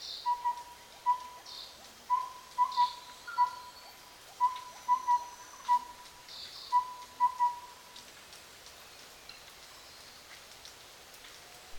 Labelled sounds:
Collared Owlet (Taenioptynx brodiei)
- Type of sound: song